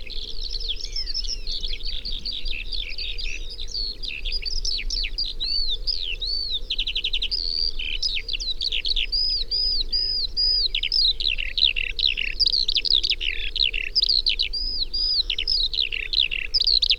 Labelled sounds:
Eurasian Skylark (Alauda arvensis)
- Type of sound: song